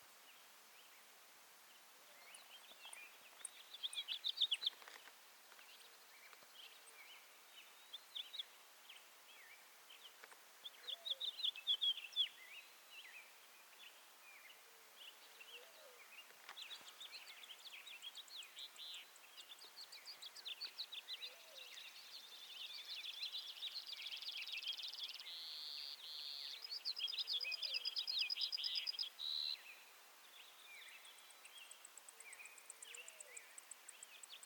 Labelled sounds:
Brewer's Sparrow (Spizella breweri)
- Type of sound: song